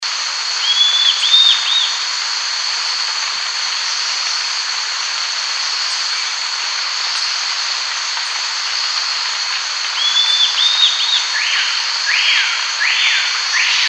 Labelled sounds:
Glossy-backed Becard (Pachyramphus surinamus)
- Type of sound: call?
- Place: 10km southeast of Borba, AM, Brazil
- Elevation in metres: 20
- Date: 2006-02-09 17:00
- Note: Same bird as XC5082. Response to playback